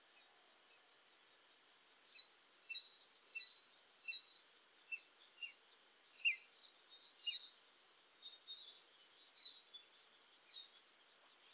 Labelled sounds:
Pied Falconet (Microhierax melanoleucos)